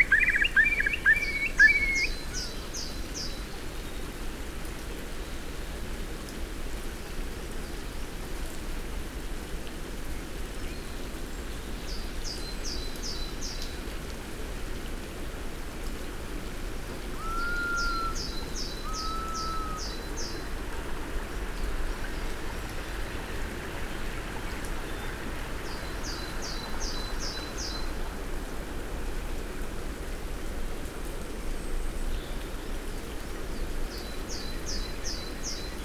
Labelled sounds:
Eurasian Curlew (Numenius arquata)